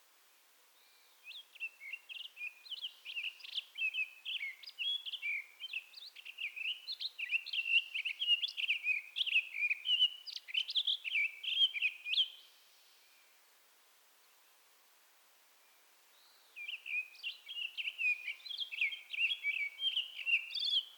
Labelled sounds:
Townsend's Solitaire (Myadestes townsendi)
- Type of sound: song